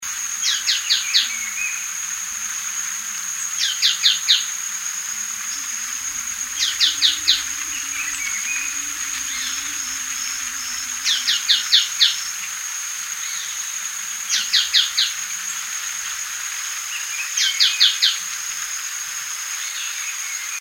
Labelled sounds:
Choco Tapaculo (Scytalopus chocoensis)
- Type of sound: call
- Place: 7 km west of Lita, Esmeraldas, Ecuador
- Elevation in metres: 650
- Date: 2001-12-25 15:00